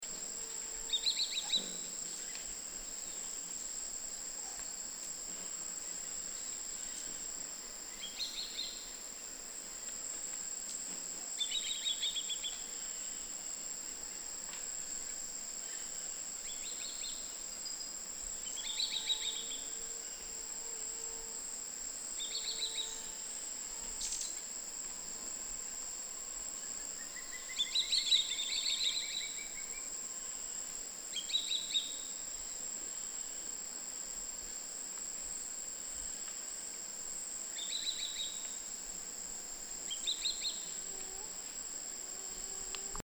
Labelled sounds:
Swallow-tailed Kite (Elanoides forficatus)
- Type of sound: flight call
- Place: Saracá Taquera National Forest, State of Pará, Brazil
- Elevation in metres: 170
- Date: 2021-01-08 09:00